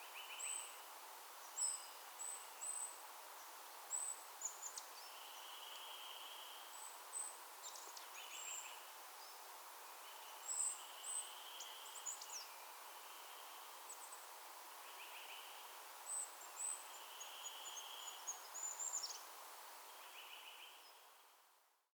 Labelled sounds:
Goldcrest (Regulus regulus)